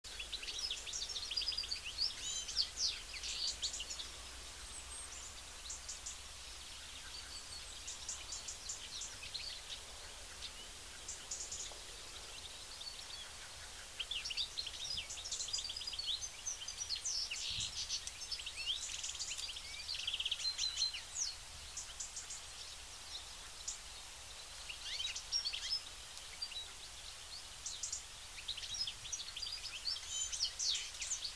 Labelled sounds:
European Goldfinch (Carduelis carduelis)
- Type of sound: song
- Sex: male
- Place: arroyo algarbe, hinojos, huelva, andalucía, Spain
- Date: 2016-01-14